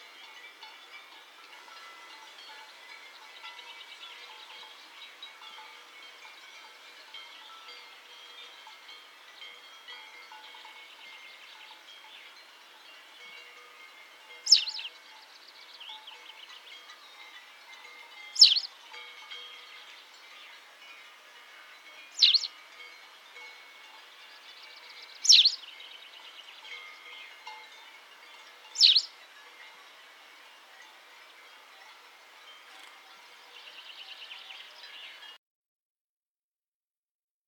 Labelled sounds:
White Wagtail (Motacilla alba)
- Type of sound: call